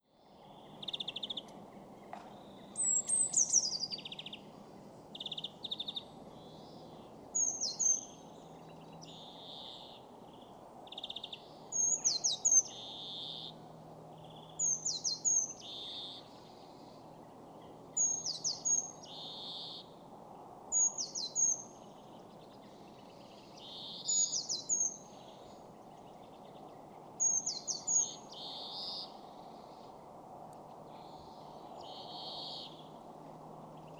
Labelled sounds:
Eurasian Blue Tit (Cyanistes caeruleus)
- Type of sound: call
- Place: Stora Tuvan, Umeälvens delta nature reserve, Umeå, Västerbotten County, Sweden
- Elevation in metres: 0
- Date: 2017-02-15 09:00